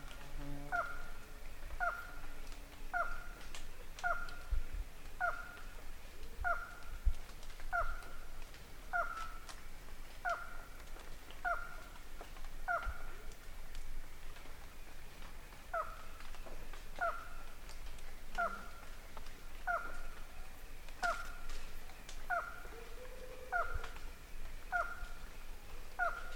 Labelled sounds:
Cryptic Forest Falcon (Micrastur mintoni)